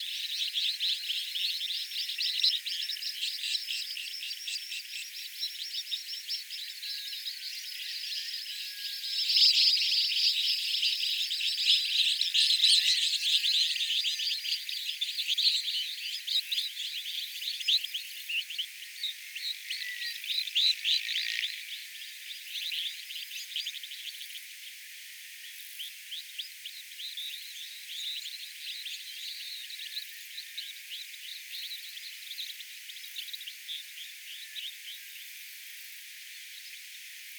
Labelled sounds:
White-naped Swift (Streptoprocne semicollaris)
- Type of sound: call
- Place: Tacámbaro, Michoacán, Mexico
- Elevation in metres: 1500
- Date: 2020-07-11 07:30